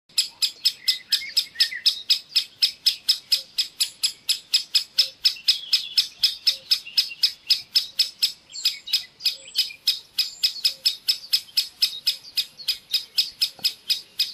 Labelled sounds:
Great Spotted Woodpecker (Dendrocopos major)
- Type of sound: alarm call
- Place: Oder-Spree (near Tauche), Brandenburg, Germany
- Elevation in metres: 70
- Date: 2016-05-28 05:20